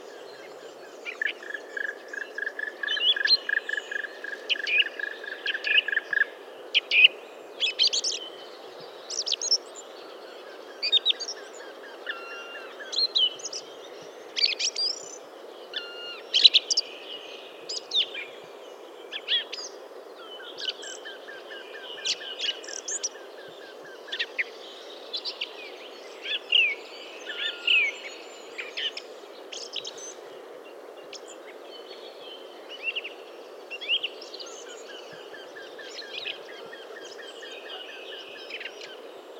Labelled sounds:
Black Woodpecker (Dryocopus martius)
- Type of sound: call, flight call
- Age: adult
- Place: Slyngskvalpen, Sundsvall, Västernorrlands län, Sweden
- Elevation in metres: 0
- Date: 2022-04-23 06:00
- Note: 500 hz, 6db highpass filter